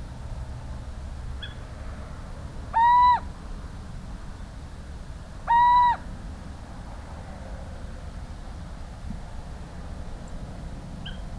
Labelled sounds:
Little Owl (Athene noctua)